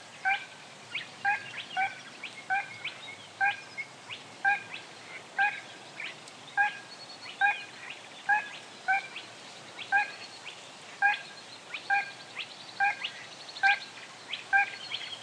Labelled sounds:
Little Crake (Zapornia parva)
- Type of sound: song